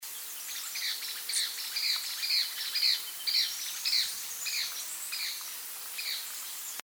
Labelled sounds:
Rufous-breasted Chat-Tyrant (Ochthoeca rufipectoralis)
- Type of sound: duet, song
- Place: Tapichalaca Reserve road, Zamora Province, Ecuador
- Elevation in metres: 2650
- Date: 2004-01-25 07:30
- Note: Natural duet in treeline vegetation